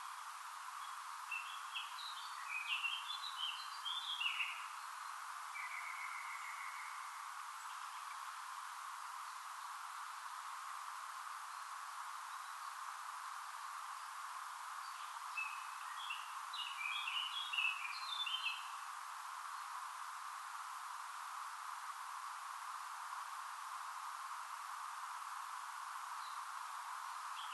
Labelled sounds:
Eurasian Blackcap (Sylvia atricapilla)
- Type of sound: song